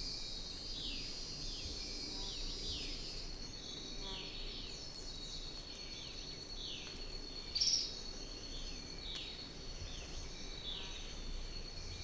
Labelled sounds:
Ochre-breasted Foliage-gleaner (Anabacerthia lichtensteini)